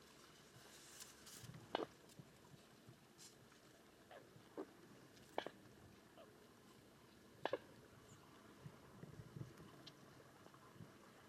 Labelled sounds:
American Coot (Fulica americana)
- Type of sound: call